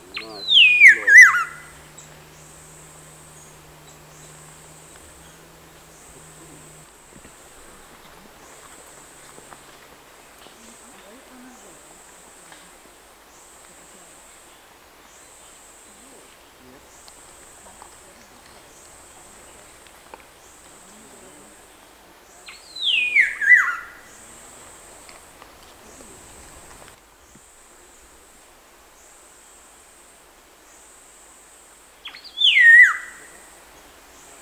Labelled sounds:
Maroon Oriole (Oriolus traillii)
- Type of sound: song